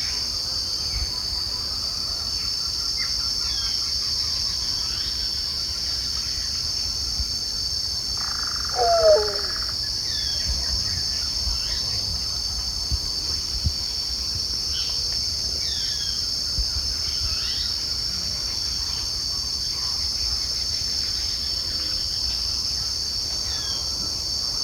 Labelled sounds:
Zigzag Heron (Zebrilus undulatus)
- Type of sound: call